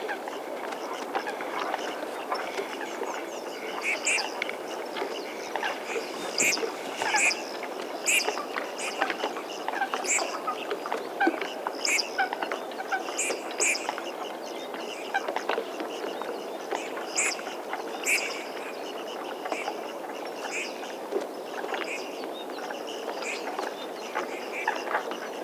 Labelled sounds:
Red-crested Pochard (Netta rufina)
- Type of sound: call
- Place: Lüscherz, Erlach, Bern, Switzerland
- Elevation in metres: 440
- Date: 2021-01-20 10:30